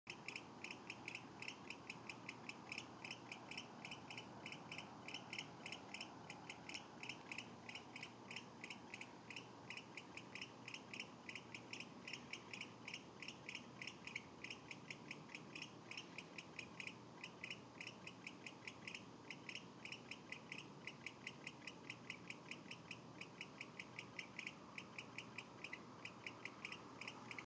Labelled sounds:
American Barn Owl (Tyto furcata)
- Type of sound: call
- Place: San Ramon, Contra Costa County, California, United States
- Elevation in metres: 200
- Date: 2016-06-08 21:00